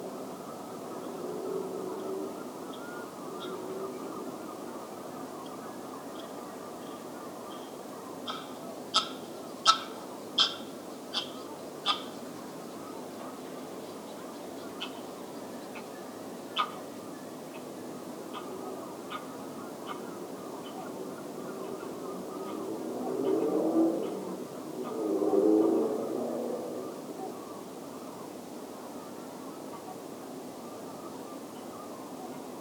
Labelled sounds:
Greylag Goose (Anser anser)
- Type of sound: call, flight call, nocturnal flight call
- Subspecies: anser
- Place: Knott End-on-Sea, Fylde, Lancashire, England, United Kingdom
- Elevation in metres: 0
- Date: 2020-04-07 20:50